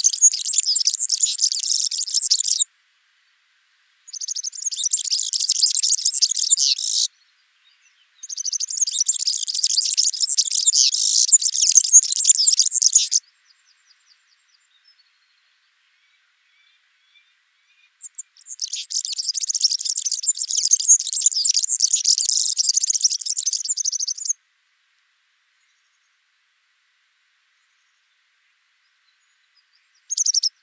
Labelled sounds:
European Serin (Serinus serinus)
- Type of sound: song